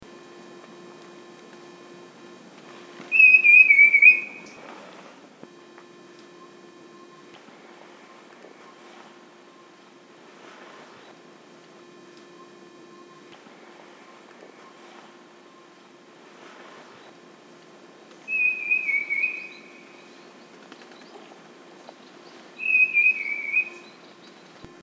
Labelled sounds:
Cachar Wedge-billed Babbler (Stachyris roberti)
- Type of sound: song
- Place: Mishmi Hills, nr Tawarigaon (1), Arunachal Pradesh, India
- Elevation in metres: 900
- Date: 2013-04-05 16:12